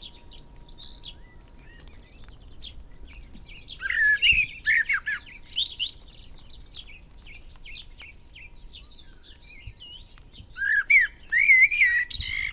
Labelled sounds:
Common Blackbird (Turdus merula)
- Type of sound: song